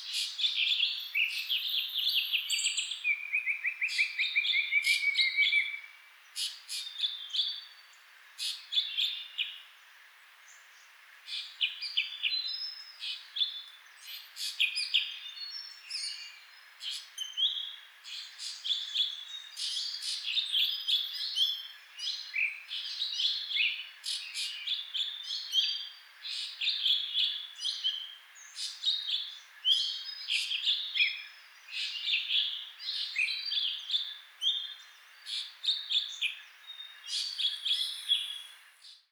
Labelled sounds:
Ashy Drongo (Dicrurus leucophaeus)
- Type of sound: song